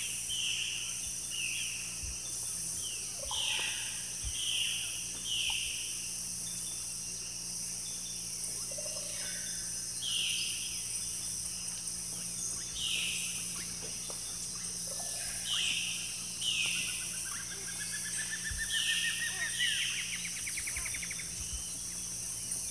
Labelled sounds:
Dugand's Antwren (Herpsilochmus dugandi)
- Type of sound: song